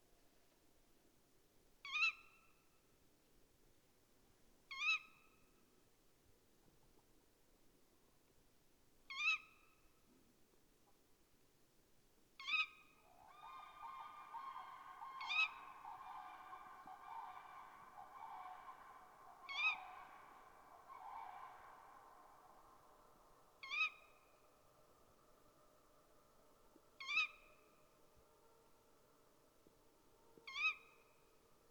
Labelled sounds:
Tawny Owl (Strix aluco)
- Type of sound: call